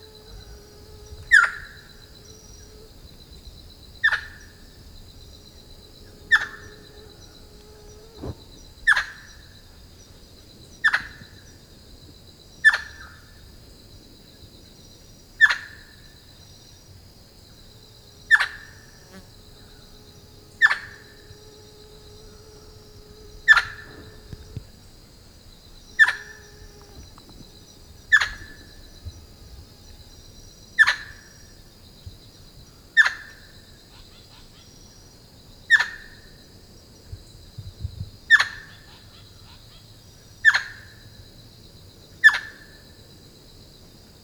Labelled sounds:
Little Friarbird (Philemon citreogularis)
- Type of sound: call